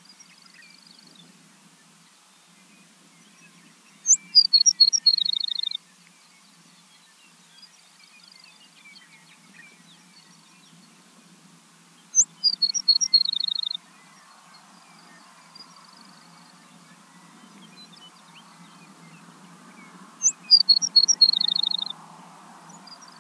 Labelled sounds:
Baird's Sparrow (Centronyx bairdii)
- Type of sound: song